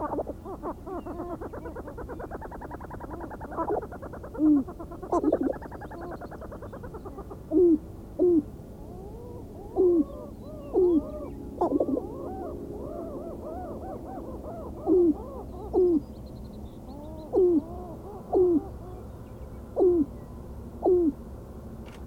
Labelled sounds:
Sharp-tailed Grouse (Tympanuchus phasianellus)